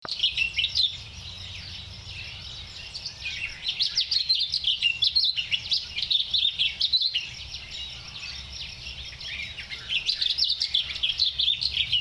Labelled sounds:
Orange River White-eye (Zosterops pallidus)
- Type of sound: song
- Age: adult
- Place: Fleurdal, Bloemfontein, Free State, South Africa
- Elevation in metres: 1400
- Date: 2020-02-21 14:00